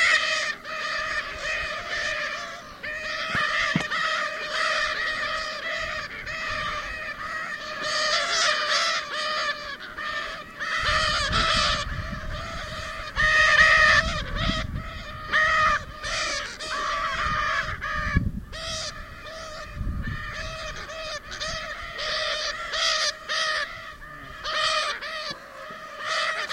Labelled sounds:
Lear's Macaw (Anodorhynchus leari)
- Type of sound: call